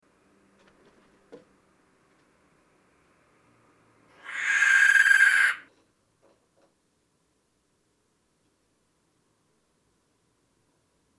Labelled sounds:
Western Barn Owl (Tyto alba)
- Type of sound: call, song
- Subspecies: alba
- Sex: female, male
- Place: North Norfolk District (near Holt), Norfolk, England, United Kingdom
- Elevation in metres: 60
- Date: 2013-07-04 00:00
- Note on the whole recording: The equipment is deployed in the evening and retrieved in the morning. Recording has been made throughout the night and then cut together. This couple had no chicks. The birds have been seen from the place of safety